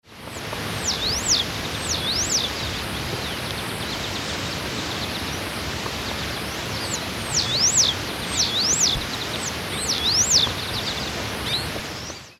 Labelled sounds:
Band-tailed Sierra Finch (Porphyrospiza alaudina)
- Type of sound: song
- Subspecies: excelsa
- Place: Chuquisaca: 11 road km NW Tarabuco, Bolivia
- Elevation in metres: 3300
- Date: 1995-03-22
- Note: Edge of bare patch in arid zone. Ref.: NK CIXA 67-73